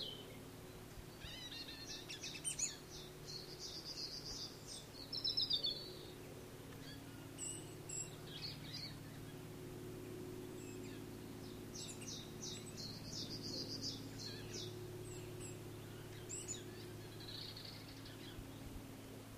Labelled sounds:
European Robin (Erithacus rubecula)
- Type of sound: song